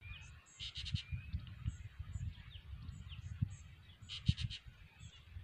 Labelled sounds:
African Grey Flycatcher (Melaenornis microrhynchus)
- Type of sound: call
- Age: adult
- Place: Oldonyosambu, Arusha, Tanzania
- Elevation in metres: 1800
- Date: 2020-12-17 11:18